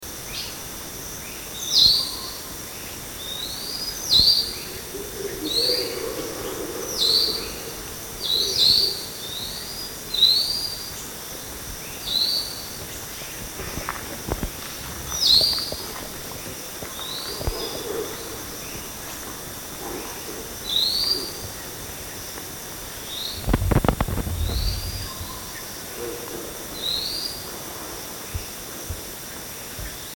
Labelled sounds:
Sri Lanka Blue Magpie (Urocissa ornata)
- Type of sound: call
- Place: Sinharaja Forest Reserve, Sri Lanka
- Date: 1996-07-09
- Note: calling birds